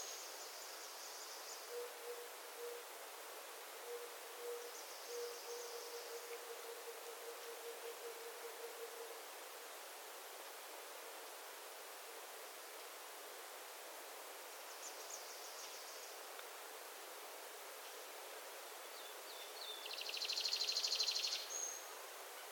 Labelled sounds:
Cinnamon Bracken Warbler (Bradypterus cinnamomeus)
- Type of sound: song